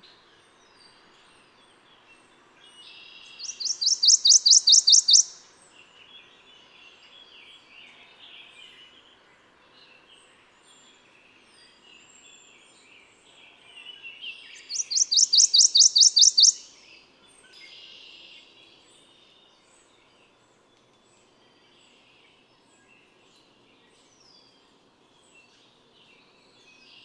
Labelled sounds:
Prothonotary Warbler (Protonotaria citrea)